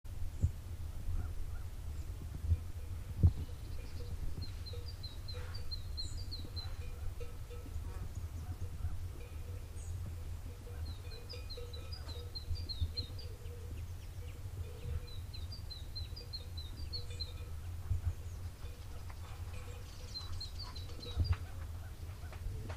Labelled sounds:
Great Tit (Parus major)
- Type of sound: song
- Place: castillo de las guardas, sevilla, andalucía, Spain
- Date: 2014-10-03